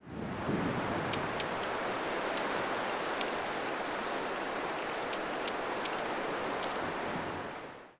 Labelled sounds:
Dusky Warbler (Phylloscopus fuscatus)
- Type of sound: call
- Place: Landsort, Nynäshamn Municipality, Stockholms län, Sweden
- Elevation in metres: 10
- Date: 2020-10-08 11:30